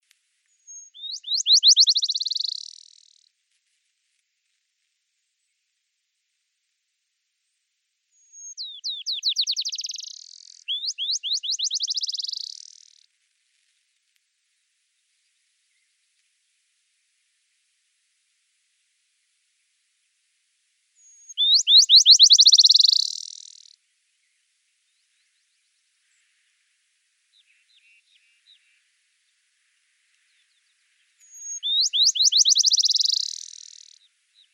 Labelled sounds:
Black-chinned Sparrow (Spizella atrogularis)
- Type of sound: song
- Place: Kitchen Creek Rd, south section, Cleveland National Forest, San Diego County, California, United States
- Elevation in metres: 1300
- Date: 2015-03-20 07:30
- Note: multiple birds